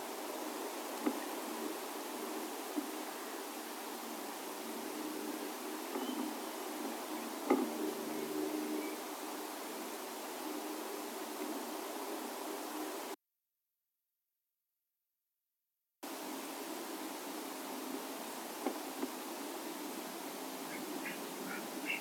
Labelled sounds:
Common Starling (Sturnus vulgaris)